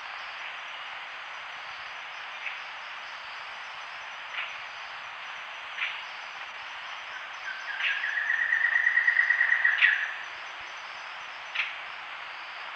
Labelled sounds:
Buff-throated Woodcreeper (Xiphorhynchus guttatus)
- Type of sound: song